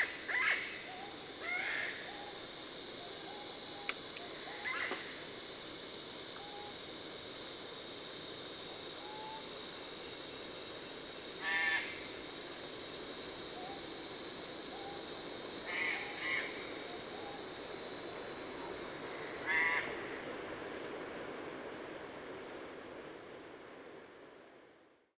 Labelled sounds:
Eclectus Parrot (Eclectus roratus)
- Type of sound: call